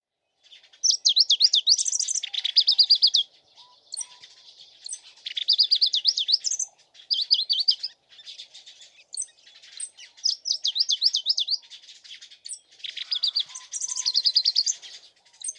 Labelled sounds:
Pallas's Leaf Warbler (Phylloscopus proregulus)
- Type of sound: song
- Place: Muraviovka Park, Russian Federation
- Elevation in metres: 120
- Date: 2016-05-22 05:10